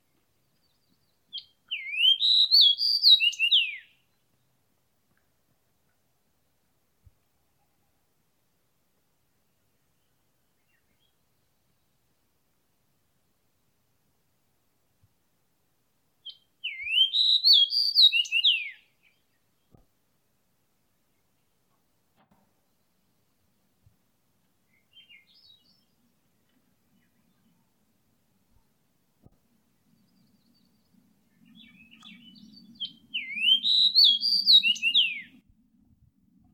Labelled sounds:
Red Fox Sparrow (Passerella iliaca)
- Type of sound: song
- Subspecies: zaboria
- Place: Elmendorf Air Force Base, Anchorage, Alaska, United States
- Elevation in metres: 60
- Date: 2017-05-27 06:55